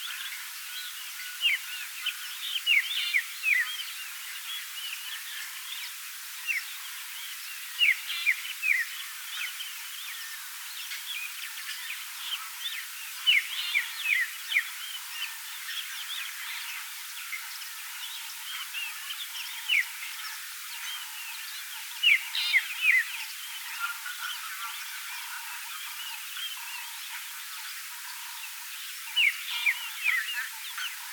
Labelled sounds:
Fork-tailed Drongo (Dicrurus adsimilis)
- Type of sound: song